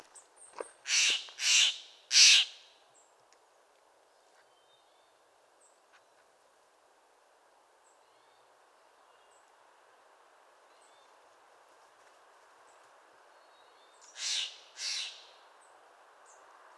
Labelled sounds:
Steller's Jay (Cyanocitta stelleri)
- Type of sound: call
- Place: San Augustin Etla, camino al bosque, Mexico
- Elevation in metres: 1900
- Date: 2022-07-01 09:53